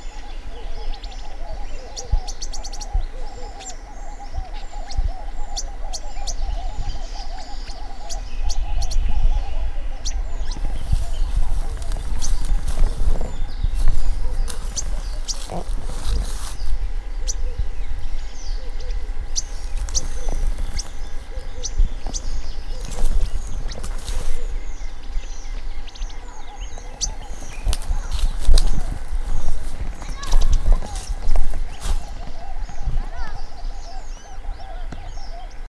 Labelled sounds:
Dybowski's Twinspot (Euschistospiza dybowskii)
- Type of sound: call